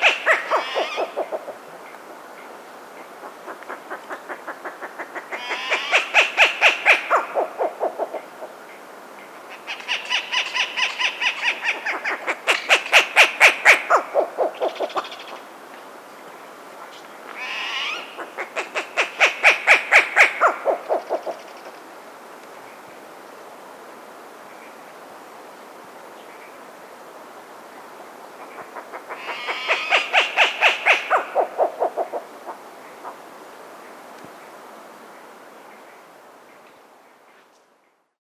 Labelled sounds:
Rufous-legged Owl (Strix rufipes)
- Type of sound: song